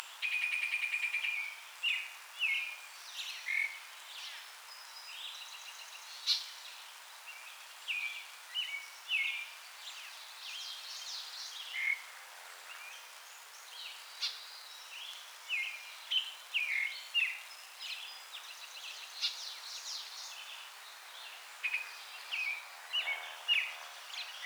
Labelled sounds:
Yellow-breasted Chat (Icteria virens)
- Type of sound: song
- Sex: male
- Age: adult
- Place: NE Sundial Rd, Company Lake, Troutdale, Multnomah County, Oregon, United States
- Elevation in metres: 0
- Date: 2022-07-09 08:58